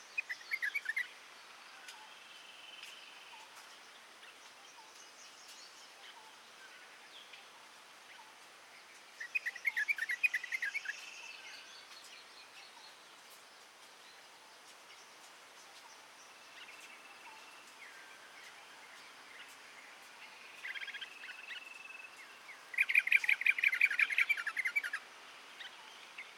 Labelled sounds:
Yellow-vented Bulbul (Pycnonotus goiavier)
- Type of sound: song
- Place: Jurong Lake Gardens, Singapore
- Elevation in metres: 10
- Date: 2023-02-26 07:30